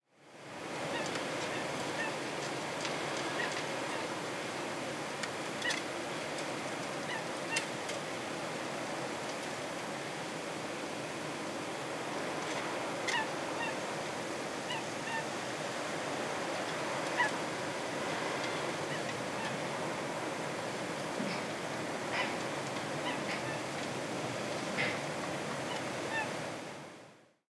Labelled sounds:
Eurasian Coot (Fulica atra)
- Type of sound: nocturnal flight call
- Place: Cordes-sur-Ciel, Tarn, Occitanie, France
- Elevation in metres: 280
- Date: 2022-03-31 21:55
- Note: High-pass filtered. d100 + mono clippy em172